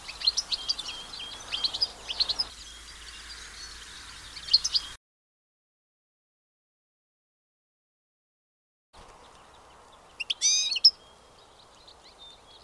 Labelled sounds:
European Goldfinch (Carduelis carduelis)